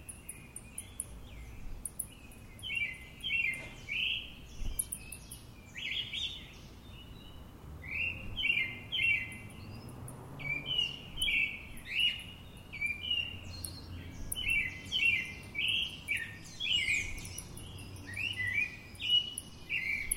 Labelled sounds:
Black-billed Thrush (Turdus ignobilis)
- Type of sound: dawn song